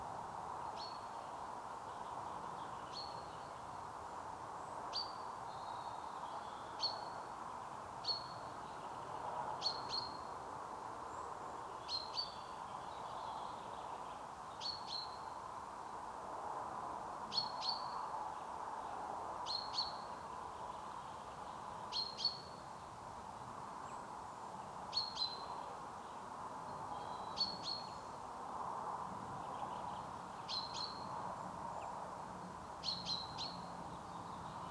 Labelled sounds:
Common Chaffinch (Fringilla coelebs)
- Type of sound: call
- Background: Hawfinch (Coccothraustes coccothraustes)
- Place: Gambaiseuil, Yvelines, Île-de-France, France
- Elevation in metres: 150
- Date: 2018-02-18 08:00